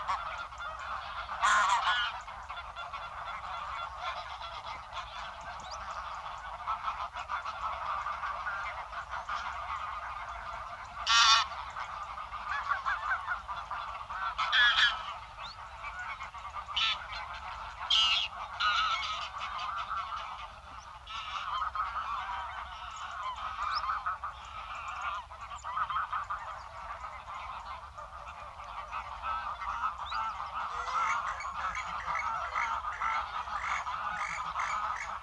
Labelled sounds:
Greylag Goose (Anser anser)